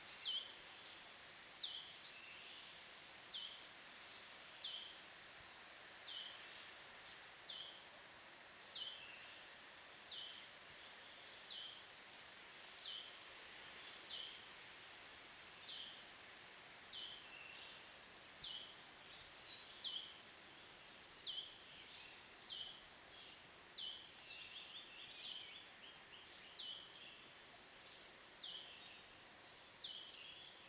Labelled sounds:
Golden-cheeked Warbler (Setophaga chrysoparia)
- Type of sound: song